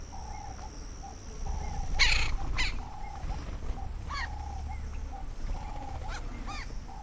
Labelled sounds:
Black-lored Babbler (Turdoides sharpei)
- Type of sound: call
- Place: Manyoni, Singida, Tanzania
- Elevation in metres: 1400
- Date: 2014-07-31 16:35
- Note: A group near a pond. Take-off call